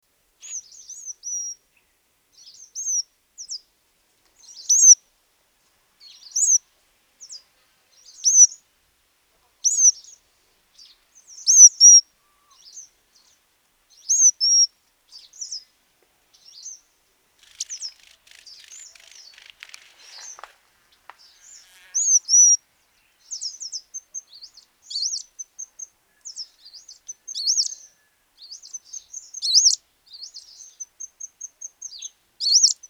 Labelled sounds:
Brown-rumped Seedeater (Crithagra tristriata)
- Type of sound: song
- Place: Portuguese Bridge, Debre Libanos, Ethiopia
- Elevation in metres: 3100
- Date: 2014-12-29 17:10